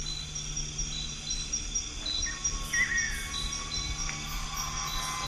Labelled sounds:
Malaysian Eared Nightjar (Lyncornis temminckii)
- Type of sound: song
- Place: Malaysia Johor, Panti Forest Reserve, Malaysia
- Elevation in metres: 15
- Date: 2011-04-02